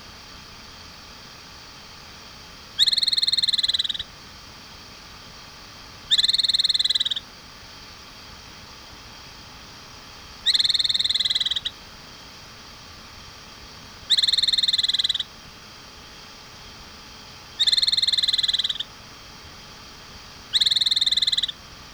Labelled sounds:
Merida Tapaculo (Scytalopus meridanus)
- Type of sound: song